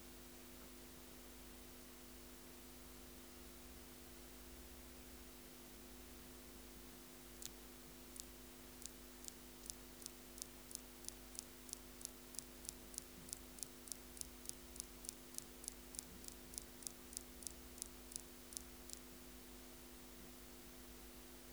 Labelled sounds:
Elegant Bright Bush-cricket (Poecilimon elegans)
- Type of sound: calling song